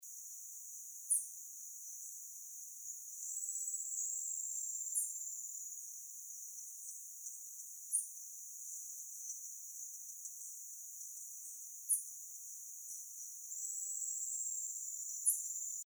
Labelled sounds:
Olivaceous Piculet (Picumnus olivaceus)
- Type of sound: call, song
- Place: Predio San Miguel - Elías, Huila, Colombia
- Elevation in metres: 1300
- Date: 2022-01-08 13:00